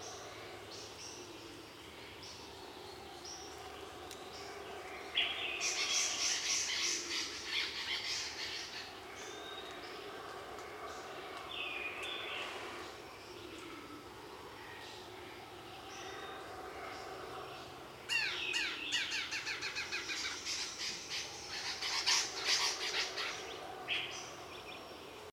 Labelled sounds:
Grey-hooded Flycatcher (Mionectes rufiventris)